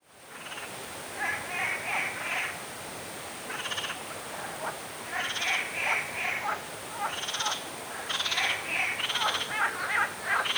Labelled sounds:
Levante water frog (Pelophylax bedriagae)
- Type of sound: advertisement call, territorial call
- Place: Kazdağ National Park, Turkey
- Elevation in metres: 650
- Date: 2008-06-21 19:00